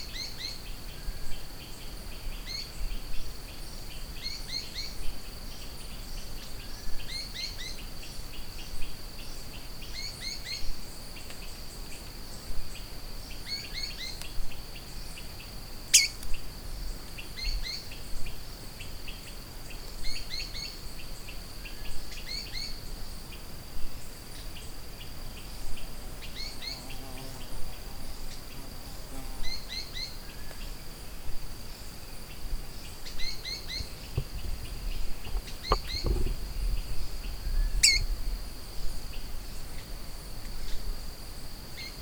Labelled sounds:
Azara's Spinetail (Synallaxis azarae)
- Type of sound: call